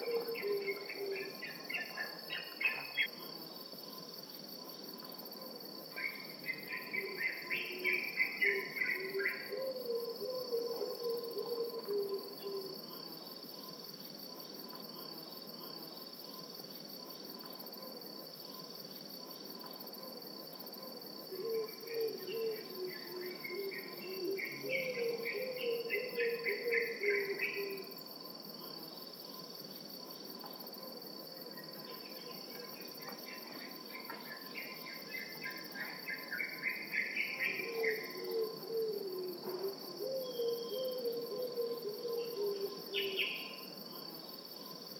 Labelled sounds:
Western Bronze-naped Pigeon (Columba iriditorques)